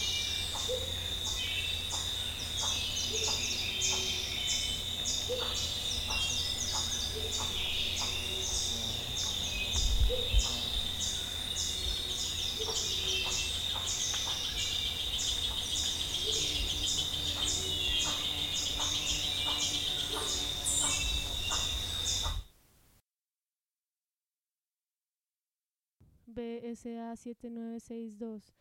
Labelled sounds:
White-throated Toucanet (Aulacorhynchus albivitta)
- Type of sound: song